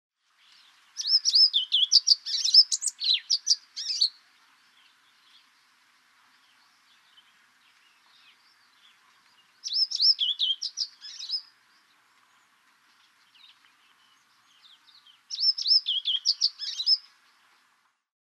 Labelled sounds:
Streaky Seedeater (Crithagra striolata)
- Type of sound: song
- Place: Road from Goba to Sof Omar, Ethiopia
- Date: 2015-12-11 17:00